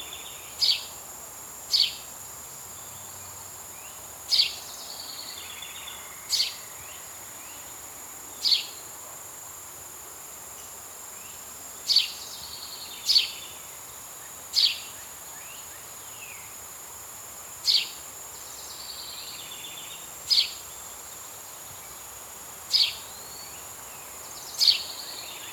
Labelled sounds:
Eurasian Tree Sparrow (Passer montanus)
- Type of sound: song